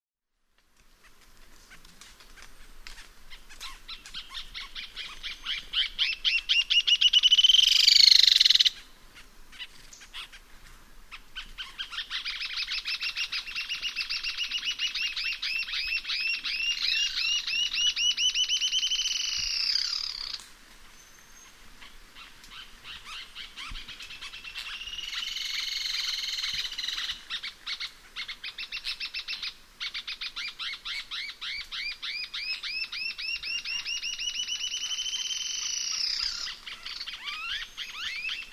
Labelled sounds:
Rufous-tailed Jacamar (Galbula ruficauda)
- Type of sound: song and call
- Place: PN Yaxhá, Petén, Guatemala
- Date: 2024-02-20 10:00